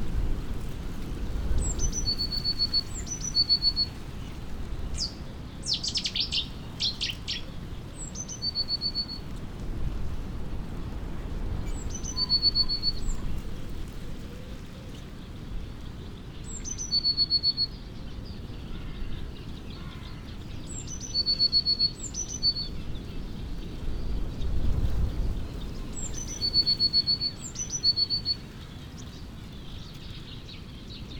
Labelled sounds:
Cetti's Warbler (Cettia cetti)
- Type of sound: song